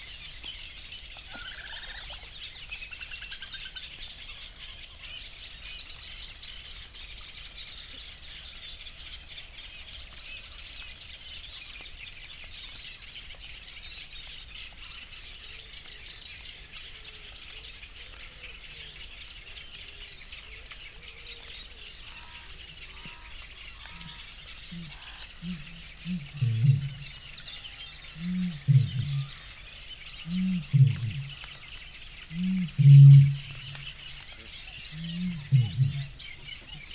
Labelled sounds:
Eurasian Bittern (Botaurus stellaris)
- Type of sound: song